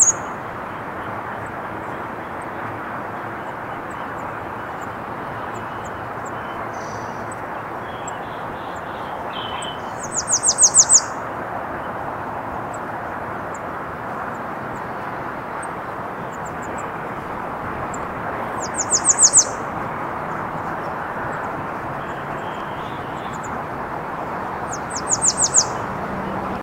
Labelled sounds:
Cape May Warbler (Setophaga tigrina)
- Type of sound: song